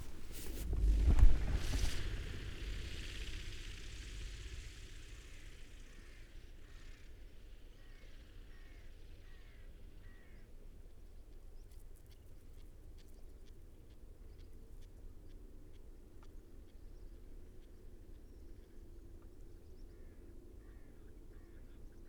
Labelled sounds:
Red-legged Partridge (Alectoris rufa)
- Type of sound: call, wing beats
- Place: Ryedale District (near Helperthorpe), North Yorkshire, England, United Kingdom
- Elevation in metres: 120
- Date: 2020-09-15 06:30